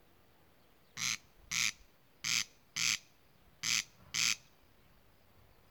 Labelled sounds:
Corn Crake (Crex crex)
- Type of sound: song
- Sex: male
- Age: adult
- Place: Chorges, Hautes-Alpes, Provence-Alpes-Côte d'Azur, France
- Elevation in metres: 1000
- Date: 2020-05-09 18:00